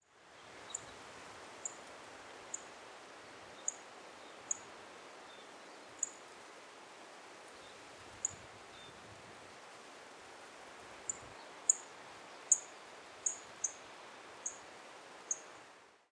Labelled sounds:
Rustic Bunting (Emberiza rustica)
- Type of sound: call
- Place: Överrödå, Umeå, Västerbottens län, Sweden
- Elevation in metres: 280
- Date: 2021-07-12 20:00